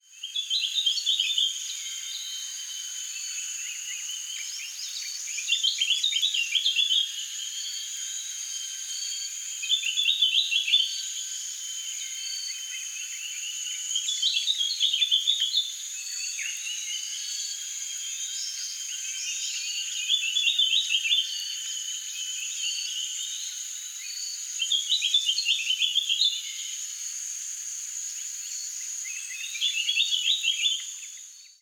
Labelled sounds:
Spectacled Bulbul (Ixodia erythropthalmos)
- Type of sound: song
- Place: River trail. Taman Negara, Pahang, Malaysia
- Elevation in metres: 90
- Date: 1988-03-05 07:30